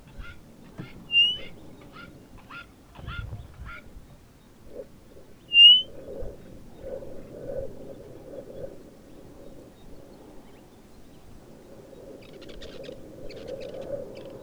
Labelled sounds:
Cape Longclaw (Macronyx capensis)
- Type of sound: call